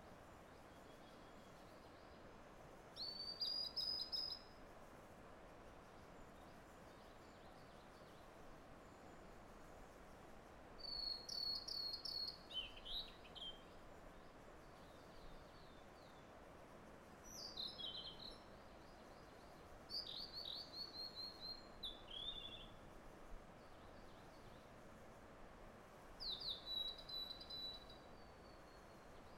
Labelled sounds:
Blue-and-white Flycatcher (Cyanoptila cyanomelana)
- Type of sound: song